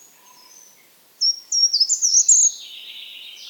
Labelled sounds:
Short-toed Treecreeper (Certhia brachydactyla)
- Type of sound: song
- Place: Heudicourt-sous-les-Côtes, Meuse, Grand Est, France
- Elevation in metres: 240
- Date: 2018-03-24 11:35